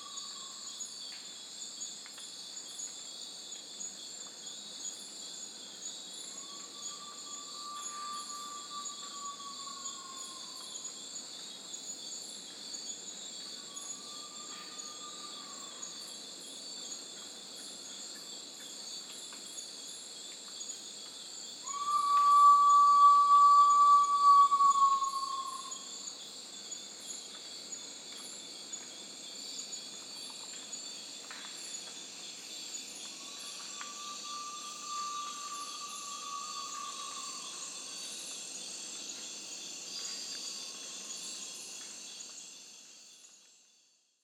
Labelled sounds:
Philippine Megapode (Megapodius cumingii)
- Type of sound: song